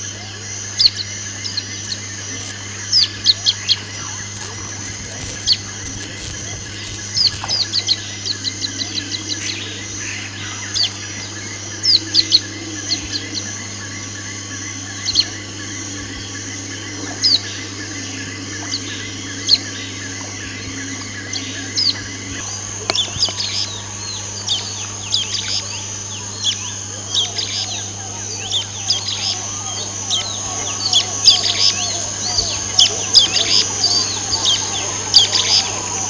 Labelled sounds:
Social Flycatcher (Myiozetetes similis)
- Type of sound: call
- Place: Cocha Cashu Biological Station, Manu National Park, Peru
- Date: 2001-09-25
- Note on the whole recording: Recording (but not sound of interest) edited. calls; calls then song in response to playback of calls. Habitat: Evergreen lowland forest, Flood plain forest. Ref: CC11A455